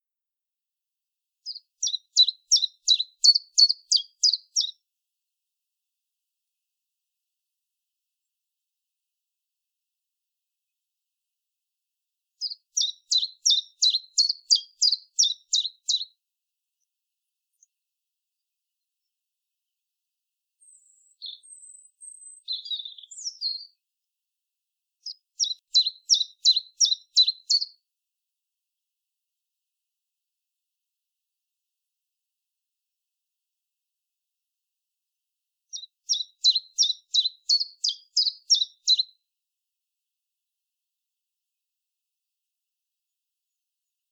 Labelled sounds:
Common Chiffchaff (Phylloscopus collybita)
- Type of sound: song
- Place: Le Climont, Urbeis, Bas-Rhin, Alsace, France
- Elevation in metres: 800
- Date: 2015-04-09 15:16